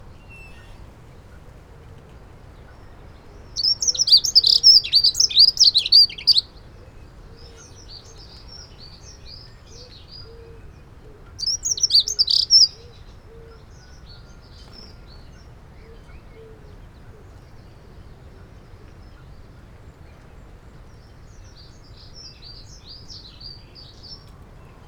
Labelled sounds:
Dunnock (Prunella modularis)
- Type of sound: song
- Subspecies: modularis
- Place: Ryedale District (near Helperthorpe), North Yorkshire, England, United Kingdom
- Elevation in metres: 80
- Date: 2019-03-09 06:12
- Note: Dunnock song ... not filtered ... pre-amped mics in SASS ... background noise